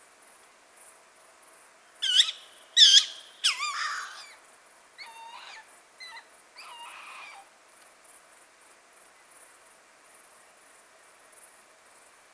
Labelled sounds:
Tawny Owl (Strix aluco)
- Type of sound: call
- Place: Observatoire pincipal du Banc des Oiseaux (near Merville-Franceville-Plage), Calvados, Normandie, France
- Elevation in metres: 10
- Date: 2023-09-14 05:53